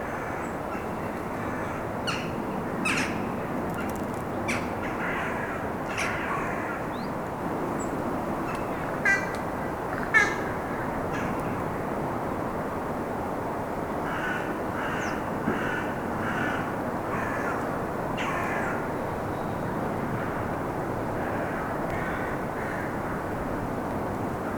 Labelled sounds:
Hooded Crow (Corvus cornix)